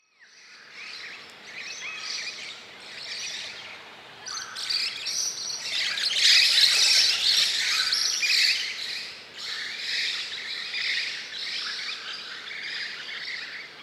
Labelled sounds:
Musk Lorikeet (Glossopsitta concinna)
- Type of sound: flight call
- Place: Coorongooba campground, Wollemi NP, New South Wales, Australia
- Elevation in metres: 280
- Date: 2019-03-04 09:30